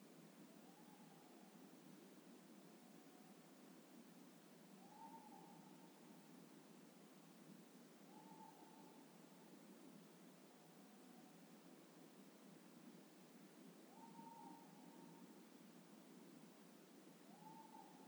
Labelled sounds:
Tawny Owl (Strix aluco)
- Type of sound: song
- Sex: male, uncertain
- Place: Bobingen / Schwettinger -in Bayern, Germany
- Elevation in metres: 516
- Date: 2020-11-01 04:00